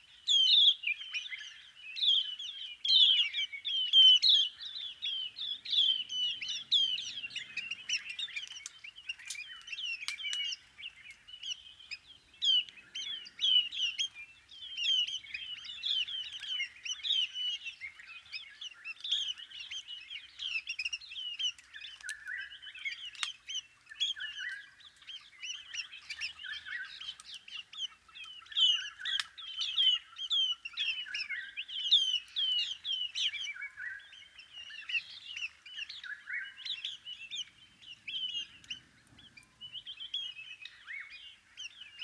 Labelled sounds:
Cape White-eye (Zosterops virens)
- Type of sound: call